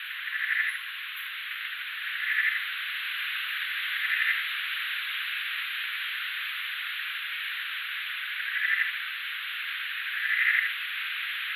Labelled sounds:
Forest Batis (Batis mixta)
- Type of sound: call
- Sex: female
- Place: Unguja Ukuu (western part of Jozani NP_rarely visited_includes birds from just outside the forest), Tanzania
- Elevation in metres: 40
- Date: 2021-01-29 13:21